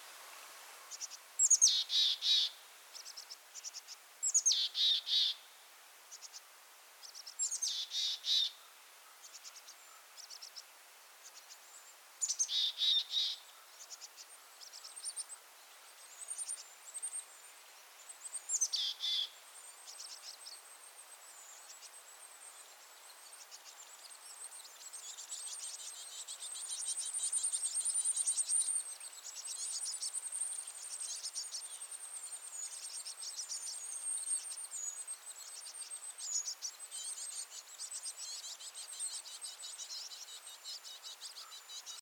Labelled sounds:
Mountain Chickadee (Poecile gambeli)